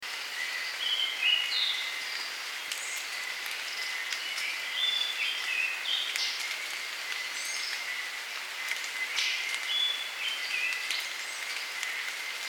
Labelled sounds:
Usambara Thrush (Turdus roehli)
- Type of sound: song
- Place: Magamba Forest, Mazumbai Forest Reserve, Tanga, Tanzania
- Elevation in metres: 1700
- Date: 2017-10-23 07:44